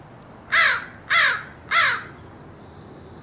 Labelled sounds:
American Crow (Corvus brachyrhynchos)
- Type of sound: call
- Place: Hidden Hills, CA, United States
- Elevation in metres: 280
- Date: 2018-05-05 09:00